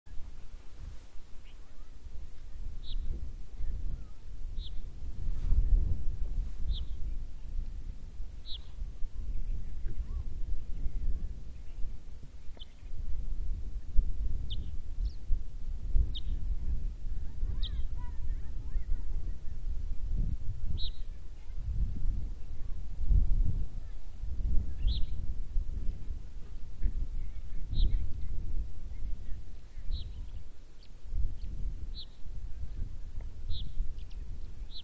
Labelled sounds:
Black-crowned Sparrow-Lark (Eremopterix nigriceps)
- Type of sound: call
- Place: Desert National Park, Thar Desert, near Jaisalmer, Rajasthan, India
- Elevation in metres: 170
- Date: 2015-11-21 11:00